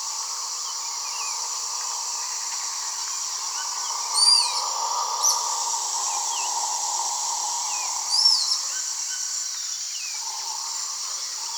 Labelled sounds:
Double-toothed Kite (Harpagus bidentatus)
- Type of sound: song